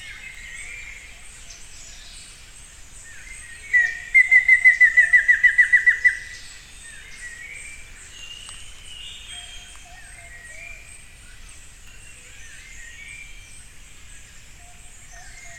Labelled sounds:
Mayan Antthrush (Formicarius moniliger)
- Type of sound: song